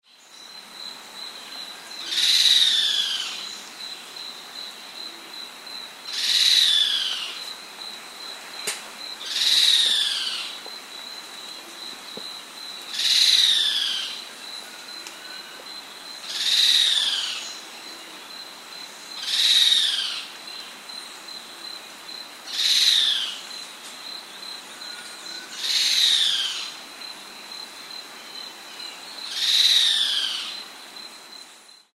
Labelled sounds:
Striped Treehunter (Thripadectes holostictus)
- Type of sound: song
- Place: Otún Quimbaya, Pereira, Risaralda, Colombia
- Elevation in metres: 2200
- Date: 2020-06-07 07:30